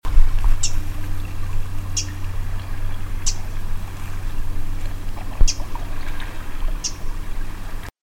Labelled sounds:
Wilson's Warbler (Cardellina pusilla)
- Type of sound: call
- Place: Rocky Point Bird Observatory, Metchosin, Vancouver Island, BC, Canada
- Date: 2012-09-03 06:19